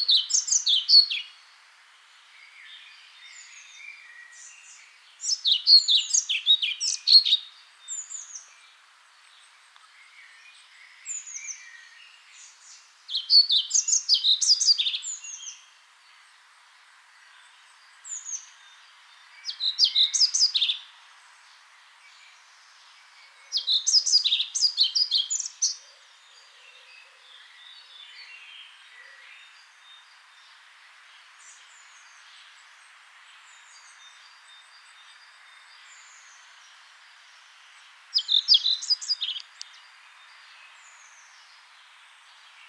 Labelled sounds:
European Pied Flycatcher (Ficedula hypoleuca)
- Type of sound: song